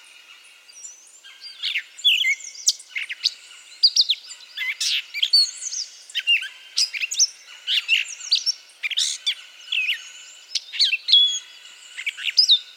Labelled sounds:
Grey Catbird (Dumetella carolinensis)
- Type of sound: song